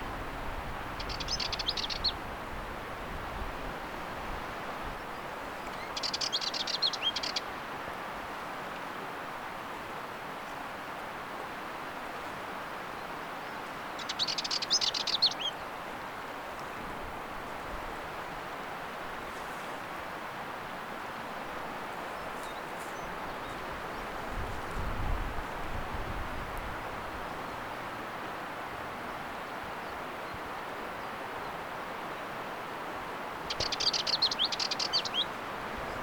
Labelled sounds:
Tristram's Warbler (Curruca deserticola)